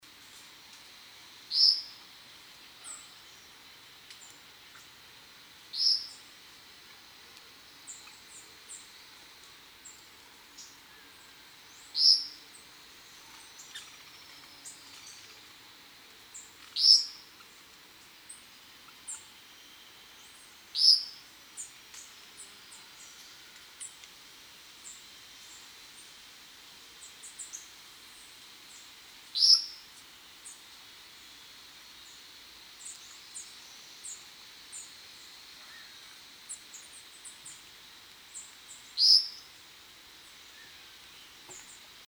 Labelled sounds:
Yellow-olive Flatbill (Tolmomyias sulphurescens)
- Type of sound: call
- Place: Teresopolis. Alto da Posse, Brazil
- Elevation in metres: 1100
- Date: 2001-03-13 07:08